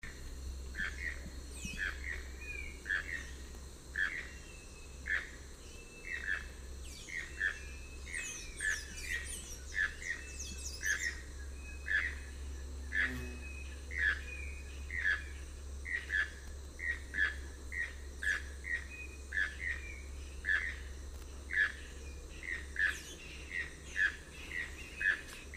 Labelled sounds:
Channel-billed Toucan (Ramphastos vitellinus)
- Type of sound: song
- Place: El canon del Rio Claro, Antioquia, Colombia
- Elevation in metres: 300
- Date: 2012-09-08 08:36